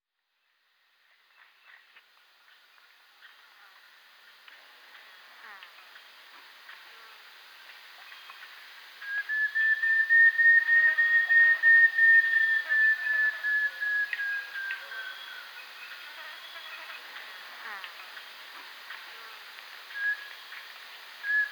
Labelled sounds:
Chocolate-backed Kingfisher (Halcyon badia)
- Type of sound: song
- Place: Gola Rainforest NP, Sierra Leone
- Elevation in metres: 280
- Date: 2023-02-03 19:04